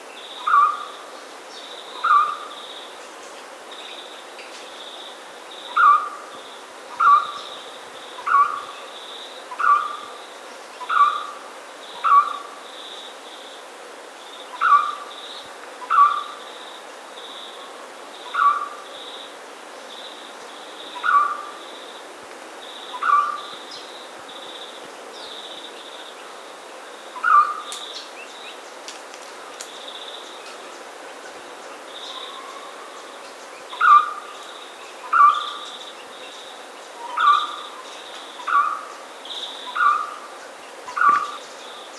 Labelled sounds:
Yellow-fronted Barbet (Psilopogon flavifrons)
- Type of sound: song
- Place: Nuwara Eliya, Nuwara Eliya, Central Province, Sri Lanka
- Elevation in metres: 1700
- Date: 2007-03-14 10:00